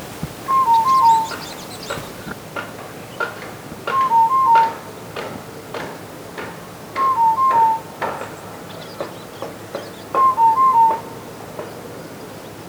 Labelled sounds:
Ethiopian Boubou (Laniarius aethiopicus)
- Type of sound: song
- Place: ጉለሌ። (near Goro), North Shewa, Oromia, Ethiopia
- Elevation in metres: 2700
- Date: 2023-05-04 08:00